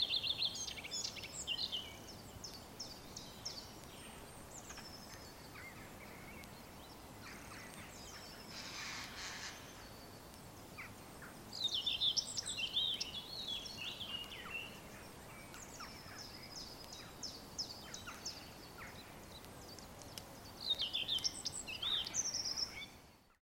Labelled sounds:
Common Redstart (Phoenicurus phoenicurus)
- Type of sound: song